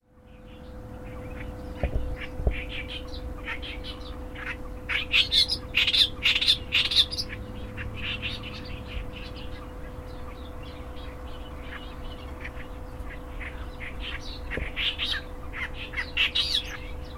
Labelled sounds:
Clamorous Reed Warbler (Acrocephalus stentoreus)
- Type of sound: song
- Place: Al Marfa, Al Gharbia, Abu Dhabi, United Arab Emirates
- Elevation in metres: 20
- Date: 2015-02-15 07:30
- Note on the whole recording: Several birds singing in close proximity on misty morning